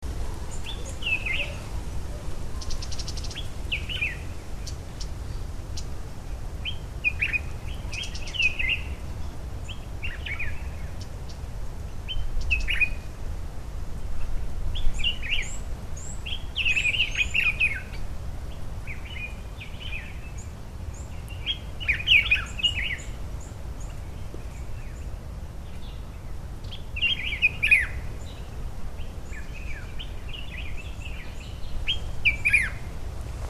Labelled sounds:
Dark-capped Bulbul (Pycnonotus tricolor)
- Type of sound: call, song
- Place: hrs Zambia Lazy J Ranch, Lusaka, Zambia
- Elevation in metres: 1383
- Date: 2010-07-14 09:10